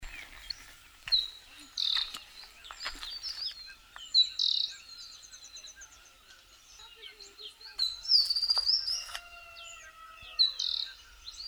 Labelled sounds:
Little Pied Flycatcher (Ficedula westermanni)
- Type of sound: call, song
- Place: West Sikkim, Sikkim, India
- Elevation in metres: 2000
- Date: 2019-04-21 06:40